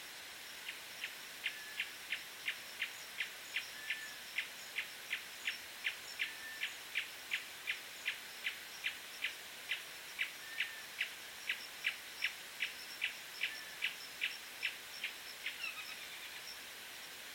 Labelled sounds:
Black-bellied Antwren (Formicivora melanogaster)
- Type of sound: song
- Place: Eliseu Martins - Piauí State, Brazil
- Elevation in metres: 260
- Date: 2013-03-14 07:00
- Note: A transition area of cerrado and caatinga